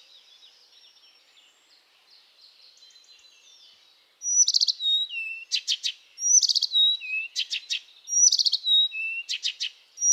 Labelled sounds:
Blyth's Reed Warbler (Acrocephalus dumetorum)
- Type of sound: song